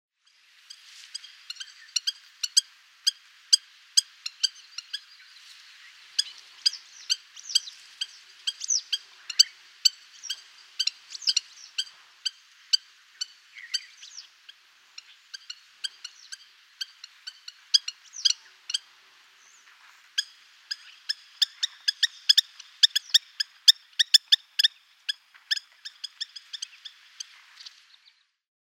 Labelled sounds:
Spur-winged Lapwing (Vanellus spinosus)
- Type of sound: call
- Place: Bilen Lodge area, Ethiopia
- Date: 2015-12-06 15:00